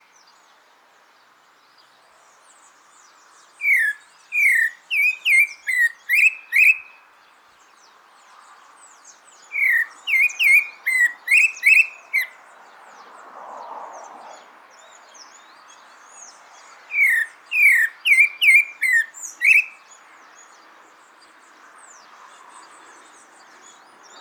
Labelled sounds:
Pale-breasted Thrush (Turdus leucomelas)
- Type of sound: song
- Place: Brotas, Brotas, São Paulo, Brazil
- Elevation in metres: 650
- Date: 2018-10-12 10:30